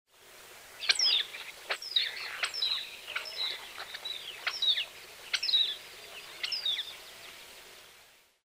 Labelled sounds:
Groove-billed Ani (Crotophaga sulcirostris)
- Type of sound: call
- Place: Aprox 20 km al W de la ciudad de Riohacha, Municipio Riohacha, La Guajira, Colombia
- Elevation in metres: 20
- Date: 2000-11-01